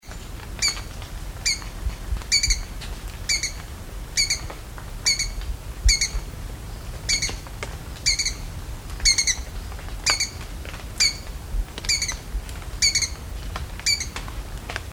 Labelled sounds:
Brazilian Ruby (Clytolaema rubricauda)
- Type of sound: song
- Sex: male
- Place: Boraceia Biological Station, SP state, Brazil
- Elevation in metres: 950
- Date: 1998-05-02 07:10